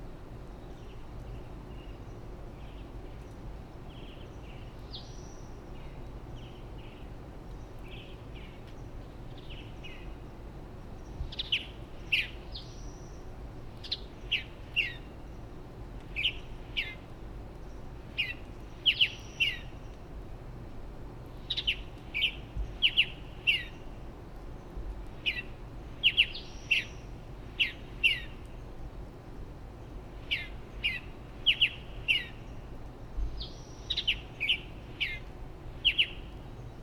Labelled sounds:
Western Bluebird (Sialia mexicana)
- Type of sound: song